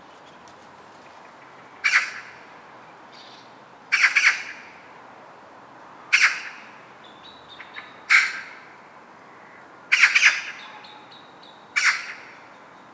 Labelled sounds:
Eurasian Magpie (Pica pica)
- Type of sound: call